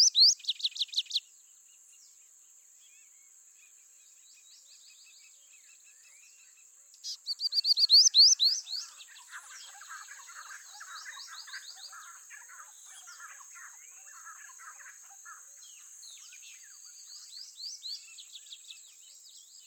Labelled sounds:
Cinnamon-rumped Seedeater (Sporophila torqueola)
- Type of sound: song